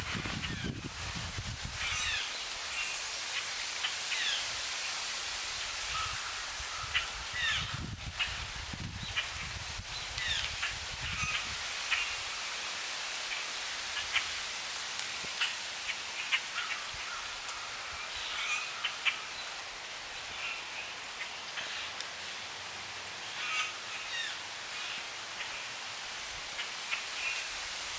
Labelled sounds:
Common Grackle (Quiscalus quiscula)
- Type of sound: call
- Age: adult
- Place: Cape Cod (near Barnstable), Barnstable County, Massachusetts, United States
- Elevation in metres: 0
- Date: 2021-10-18 15:10
- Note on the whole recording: Seven or eight individuals calling from trees near Lake Elizabeth